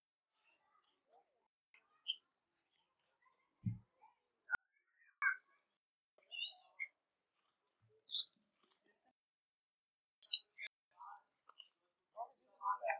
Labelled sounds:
Crimson Sunbird (Aethopyga siparaja)
- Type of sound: call
- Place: Nimna Tandu Forest, Jalpaiguri, West Bengal, India
- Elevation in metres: 120
- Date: 2016-08-29 11:41